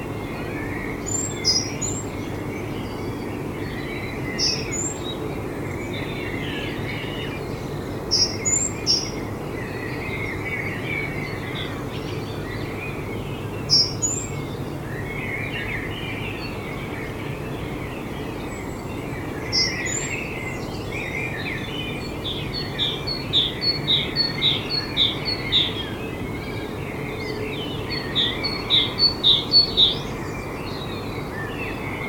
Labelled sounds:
Great Tit (Parus major)